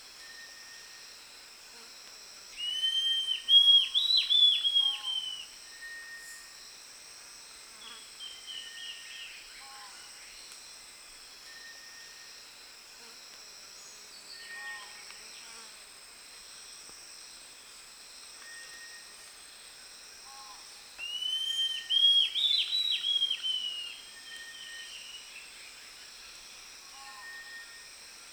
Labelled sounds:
Hairy-crested Antbird (Rhegmatorhina melanosticta)
- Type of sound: song
- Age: adult
- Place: East of El Tigre, Federico Roman, Pando Department, Bolivia
- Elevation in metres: 170
- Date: 2022-10-11 8:51
- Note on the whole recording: Natural song, near large ant swarm